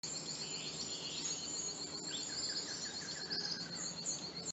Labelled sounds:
Bar-crested Antshrike (Thamnophilus multistriatus)
- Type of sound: song
- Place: Vereda Santa Rita Alta, Silvania, Cundinamarca, Colombia
- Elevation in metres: 1700
- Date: 2016-01-31 06:30